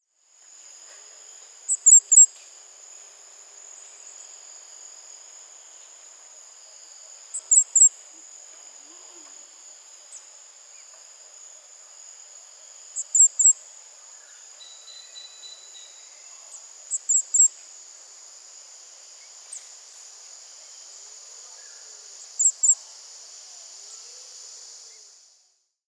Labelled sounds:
Moluccan Hanging Parrot (Loriculus amabilis)
- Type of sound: call
- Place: Weda, Central Halmahera, North Maluku, Indonesia
- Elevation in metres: 80
- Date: 2019-09-01 08:00